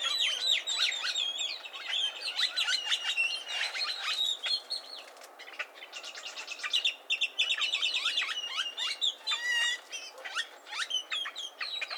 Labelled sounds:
Great-tailed Grackle (Quiscalus mexicanus)